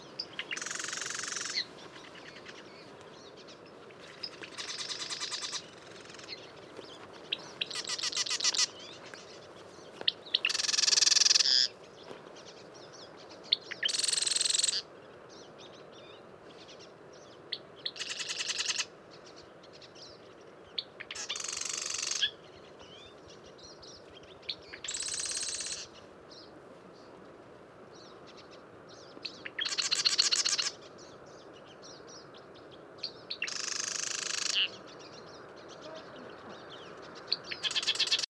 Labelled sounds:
Marsh Wren (Cistothorus palustris)
- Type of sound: song
- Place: Big Bar Lake, British Columbia, Canada
- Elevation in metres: 1100
- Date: 2019-04-28 15:30